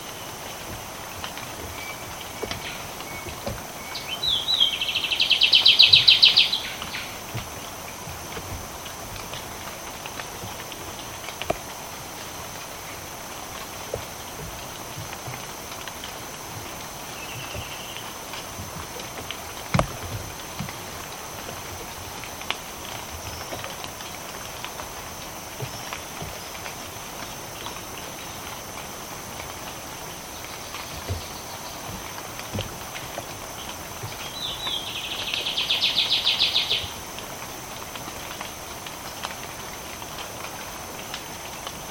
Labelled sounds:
Buff-rumped Warbler (Myiothlypis fulvicauda)
- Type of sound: song
- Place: La Macarena, Meta, Colombia
- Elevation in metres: 244
- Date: 2021-09-16 06:36